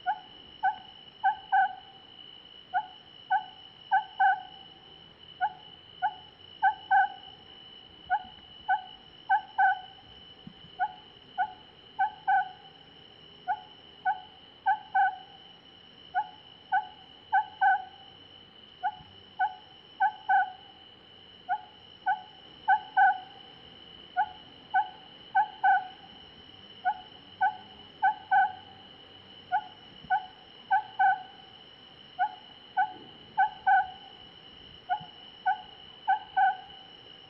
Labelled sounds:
Oriental Scops Owl (Otus sunia)
- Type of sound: song